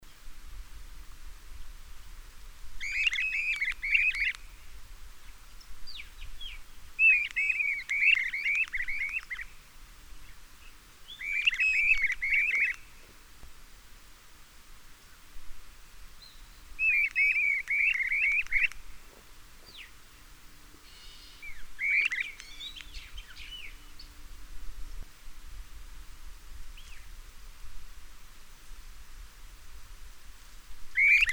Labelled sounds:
Streamer-tailed Tyrant (Gubernetes yetapa)
- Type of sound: duet
- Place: Barra do Piraí, Rio de Janeiro, Brazil
- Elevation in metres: 750
- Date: 2021-07-04 11:35